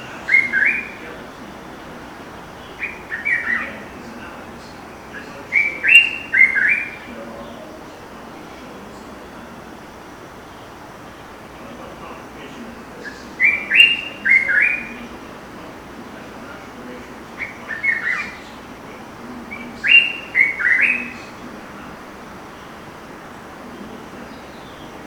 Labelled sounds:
Dark-capped Bulbul (Pycnonotus tricolor)
- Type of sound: song